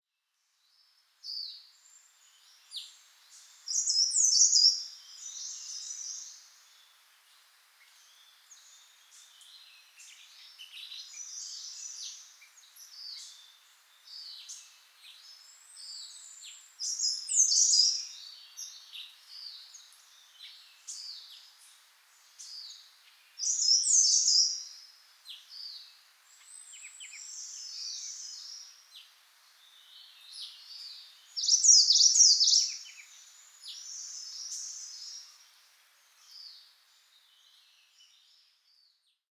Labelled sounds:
Davison's Leaf Warbler (Phylloscopus intensior)
- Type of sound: song
- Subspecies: muleyitensis
- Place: KM 34.5 Trail, Doi Inthanon National Park, Thailand
- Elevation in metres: 1600
- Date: 2021-12-28 12:30